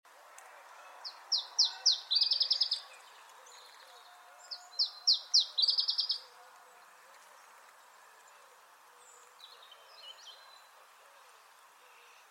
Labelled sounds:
Iberian Chiffchaff (Phylloscopus ibericus)
- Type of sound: song
- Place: Pinhal da Gelfa (near Vila Praia de Âncora), Caminha, Viana do Castelo, Portugal
- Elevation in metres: 10
- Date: 2022-04-02 11:30